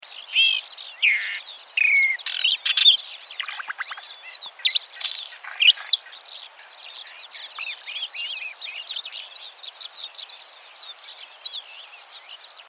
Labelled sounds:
Capped Wheatear (Oenanthe pileata)
- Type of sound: song
- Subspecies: livingstonii
- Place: Lark Plains, nr Engikiret, Monduli, Arusha Region, Tanzania
- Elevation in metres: 1400
- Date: 2017-11-06 06:59